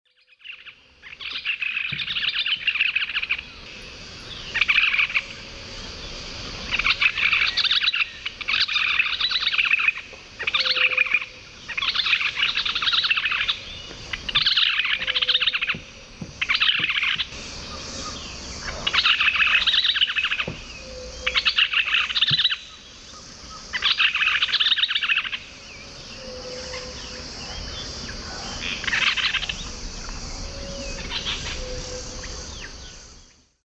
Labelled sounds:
Yellow-billed Nunbird (Monasa flavirostris)
- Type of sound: call, calls
- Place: Sucumbíos: 'Sacha Lodge', n bank Río Napo, Ecuador
- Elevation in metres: 220